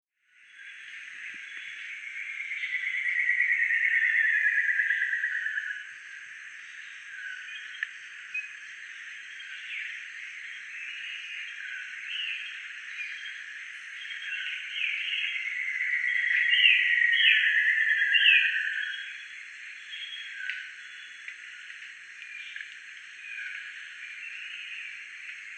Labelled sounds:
Black-striped Woodcreeper (Xiphorhynchus lachrymosus)
- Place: La Selva biological station, Heredia, Costa Rica
- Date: 2010-03-13 17:15
- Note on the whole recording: (Background: Black-mandibled Toucan)